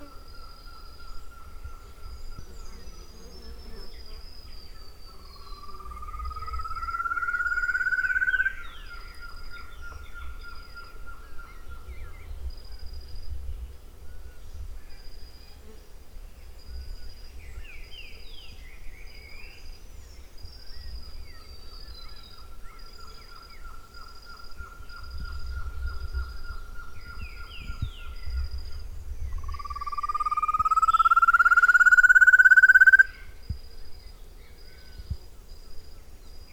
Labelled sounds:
Rufous-tailed Antthrush (Chamaeza ruficauda)
- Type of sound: song